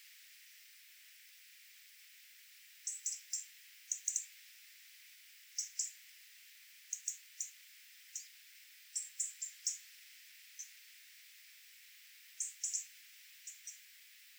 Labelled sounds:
European Robin (Erithacus rubecula)
- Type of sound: call